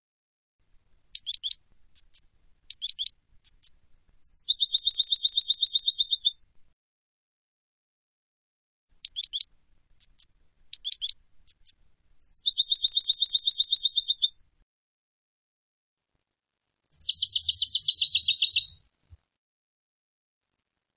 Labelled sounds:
European Goldfinch (Carduelis carduelis)
- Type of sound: song